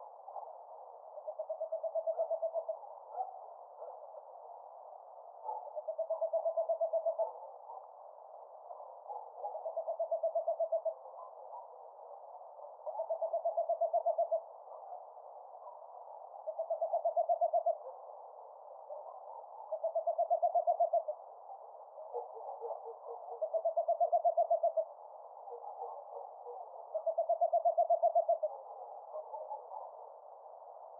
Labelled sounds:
Tropical Screech Owl (Megascops choliba)
- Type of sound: song
- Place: José de la Quintana, Santa María, Córdoba, Argentina
- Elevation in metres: 500
- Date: 2023-07-24 21:00